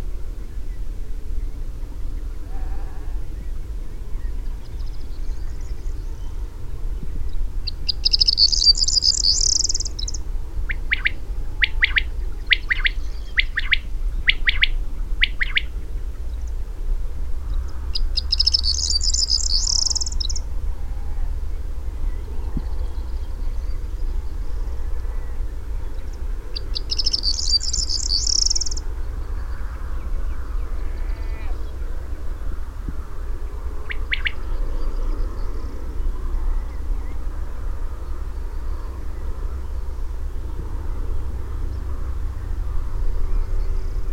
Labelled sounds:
Common Quail (Coturnix coturnix)
- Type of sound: call